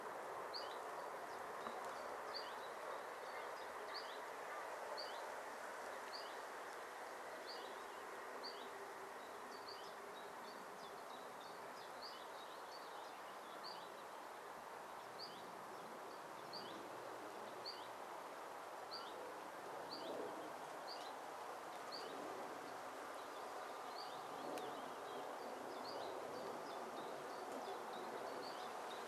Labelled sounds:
Common Chiffchaff (Phylloscopus collybita)
- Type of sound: call, sweeoo
- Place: Heerjansdam, Zwijndrecht, Zuid-Holland, Netherlands
- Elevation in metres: 0
- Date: 2017-04-10 19:00
- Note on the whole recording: At least 5 birds present giving 'sweeoo' call